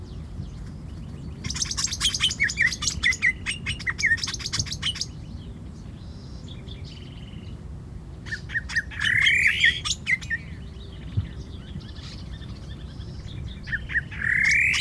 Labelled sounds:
Blue-grey Saltator (Saltator coerulescens)
- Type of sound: call, song
- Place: Victoria, Entre Ríos, Argentina
- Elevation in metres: 10
- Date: 2019-09-29 10:30